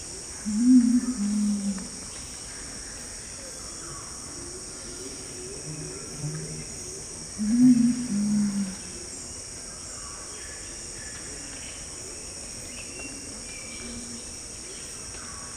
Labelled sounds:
Pinon's Imperial Pigeon (Ducula pinon)
- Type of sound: song